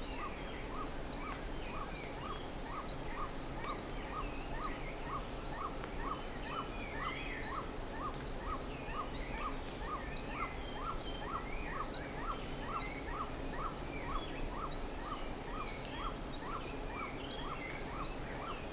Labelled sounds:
Andean Guan (Penelope montagnii)
- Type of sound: call